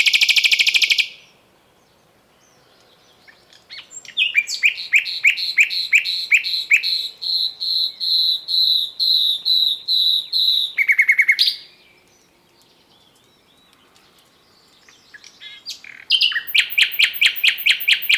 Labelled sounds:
Common Nightingale (Luscinia megarhynchos)
- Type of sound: song